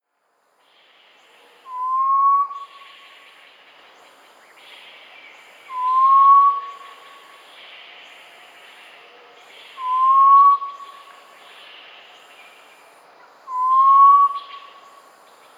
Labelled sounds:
Hill Partridge (Arborophila torqueola)
- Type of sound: song
- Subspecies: torqueola
- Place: Kalsee Eco-Lodge, Annapurna, Pokhara, Nepal
- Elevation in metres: 1900
- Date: 2023-10-29 07:29